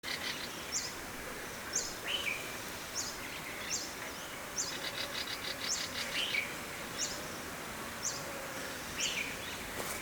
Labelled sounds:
Hume's Leaf Warbler (Phylloscopus humei)
- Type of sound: call
- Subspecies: mandellii
- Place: Tatkon, Yamethin, Naypyidaw Union Territory, Myanmar
- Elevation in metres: 600
- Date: 2015-10-28 09:00